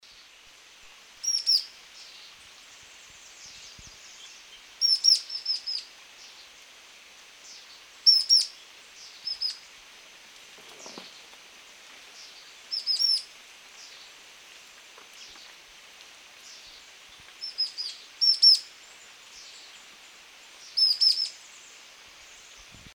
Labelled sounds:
Streak-headed Antbird (Drymophila striaticeps)
- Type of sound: call
- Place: Old Chiriboga Road, Pichincha, Ecuador
- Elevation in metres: 1675
- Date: 2008-11-19 10:15
- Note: Contact calls from a pair